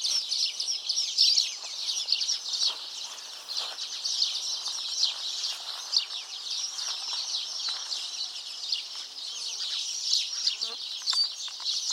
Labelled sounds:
Spanish Sparrow (Passer hispaniolensis)